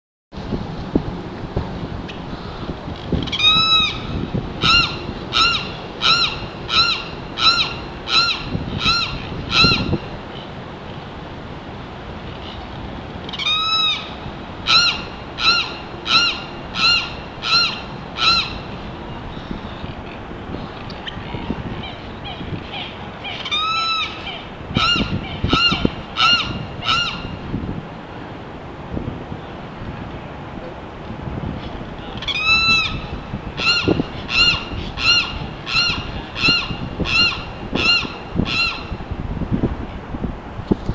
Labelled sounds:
Limpkin (Aramus guarauna)
- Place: Lagos De Regatas De Palermo (near Buenos Aires), Comuna 14, Buenos Aires, Argentina
- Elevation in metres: 0
- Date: 2021-09-17 18:00